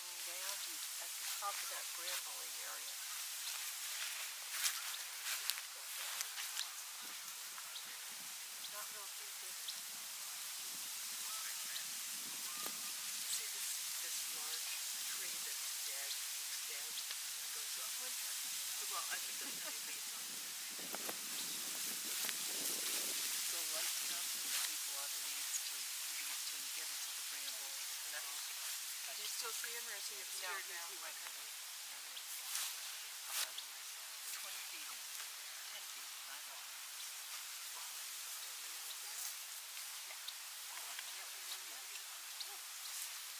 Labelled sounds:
Least Flycatcher (Empidonax minimus)
- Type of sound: call
- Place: Gettysburg College, United States
- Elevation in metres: 160
- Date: 2015-11-08 10:10
- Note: First record for Pennsylvania. Recording made with heavy wind and background noise. Has been amplified a good deal and had as much of the background noise as possible cut out. When in view, the bird would call almost continuously, giving the whit notes heard in the recording